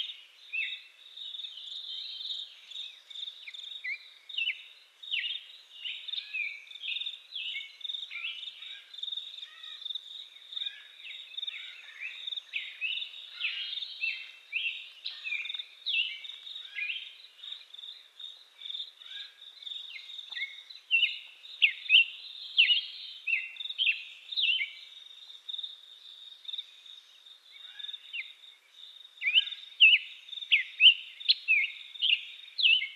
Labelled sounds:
Hepatic Tanager (Piranga hepatica)